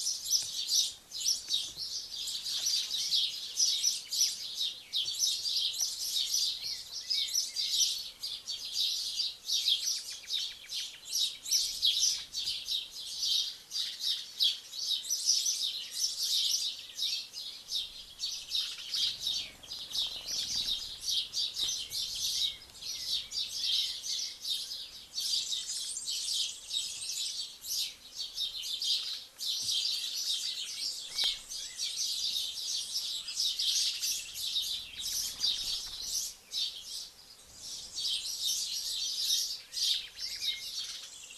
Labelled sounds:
House Sparrow (Passer domesticus)